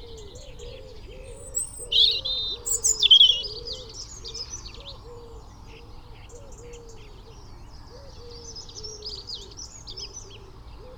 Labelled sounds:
European Robin (Erithacus rubecula)
- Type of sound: song